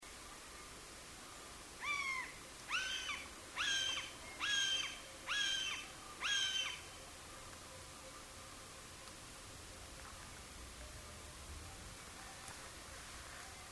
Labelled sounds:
Common Buzzard (Buteo buteo)
- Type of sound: call
- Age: juvenile
- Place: Longchaumois, Jura, Franche-Comté, France
- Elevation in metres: 1100
- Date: 2015-08-17 15:00